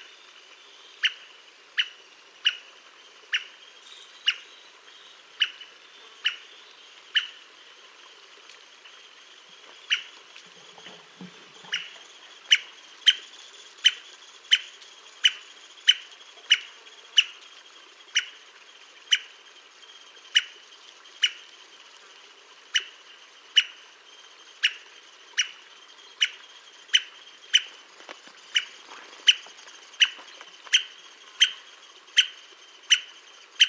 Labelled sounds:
American Three-toed Woodpecker (Picoides dorsalis)
- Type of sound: call